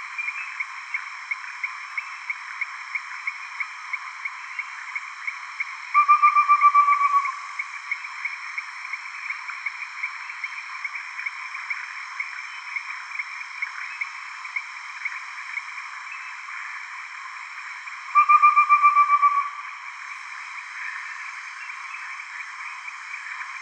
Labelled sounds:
Amazonian Pygmy Owl (Glaucidium hardyi)
- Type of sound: song